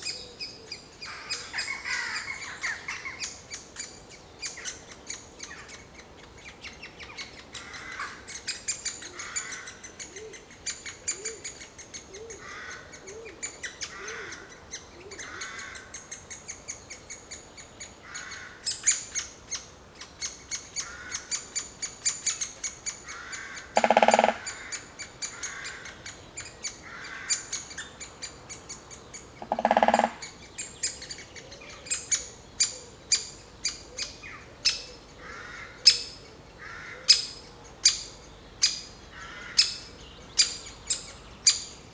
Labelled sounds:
Great Spotted Woodpecker (Dendrocopos major)